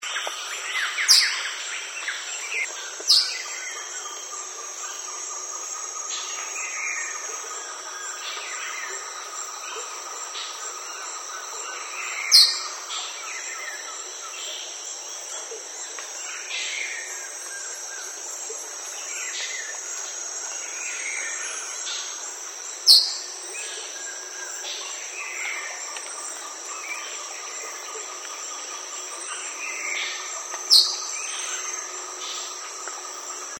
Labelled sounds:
American Pygmy Kingfisher (Chloroceryle aenea)
- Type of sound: call
- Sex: male
- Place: Itaituba, Para, Brazil
- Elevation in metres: 70
- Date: 2012-07-26 08:00